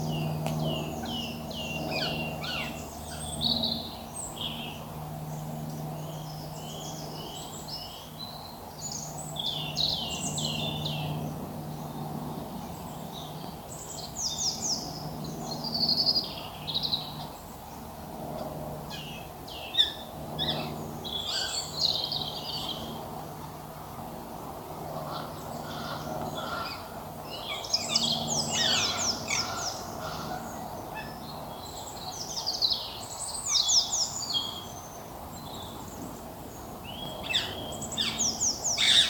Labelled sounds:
Rose-ringed Parakeet (Psittacula krameri)
- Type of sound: call
- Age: adult
- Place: Vordenstein (near Schoten), Antwerpen, Vlaams Gewest, Belgium
- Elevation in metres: 10
- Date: 2019-04-07